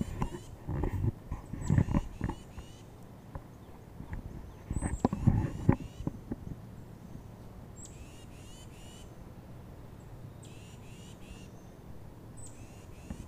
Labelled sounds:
Tufted Titmouse (Baeolophus bicolor)